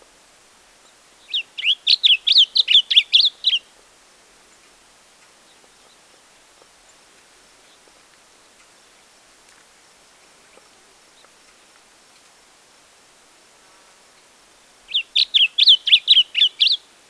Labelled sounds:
Blue Grosbeak (Passerina caerulea)
- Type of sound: song
- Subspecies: interfusa
- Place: Apache Mountains, Van Horn, Culberson, Texas, United States
- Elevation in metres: 1200
- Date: 2011-08-01 09:00